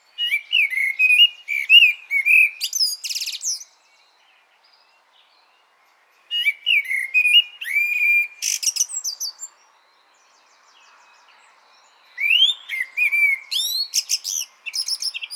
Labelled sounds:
Common Blackbird (Turdus merula)
- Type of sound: song